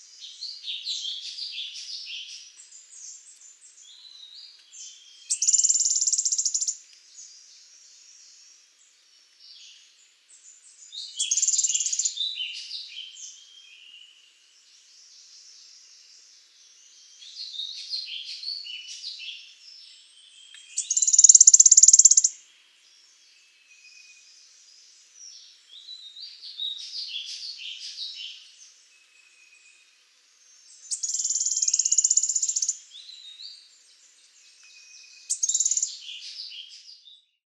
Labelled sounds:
Grey-headed Canary-flycatcher (Culicicapa ceylonensis)
- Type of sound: call